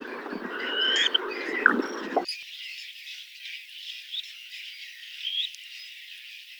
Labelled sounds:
Black-necked Grebe (Podiceps nigricollis)
- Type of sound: call
- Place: Comuna Pardina, Județul Tulcea, Romania
- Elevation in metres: 0
- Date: 2014-06-27 07:00